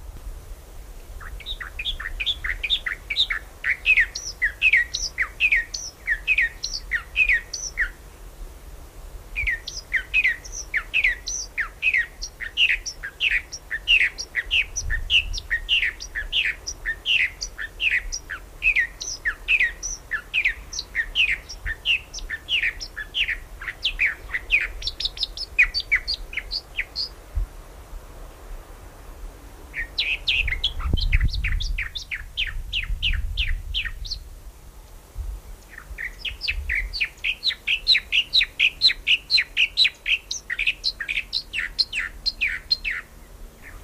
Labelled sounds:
Bahama Mockingbird (Mimus gundlachii)
- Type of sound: song